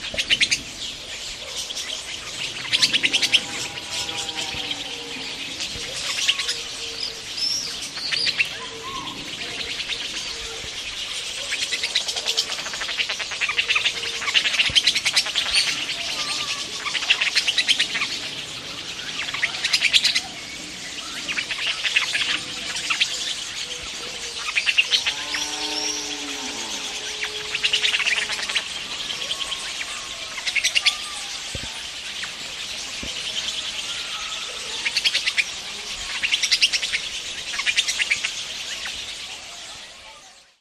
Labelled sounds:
Rosy Starling (Pastor roseus)
- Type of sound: song
- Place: Dedoplis Tskaro, Kakheti, Georgia
- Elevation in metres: 850
- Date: 2016-05-26 17:00
- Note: Audacity (Normalisation)